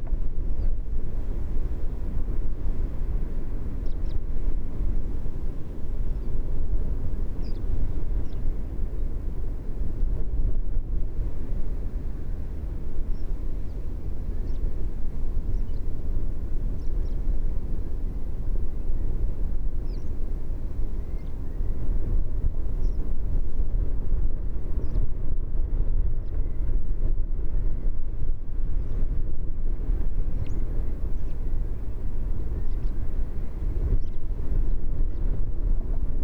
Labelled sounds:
Horned Lark (Eremophila alpestris)
- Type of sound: call